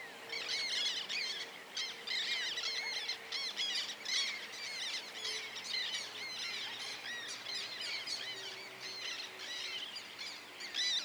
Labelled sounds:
Black Tern (Chlidonias niger)